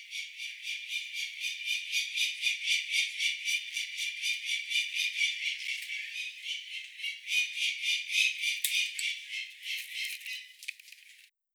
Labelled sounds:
Peregrine Falcon (Falco peregrinus)
- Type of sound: alarm call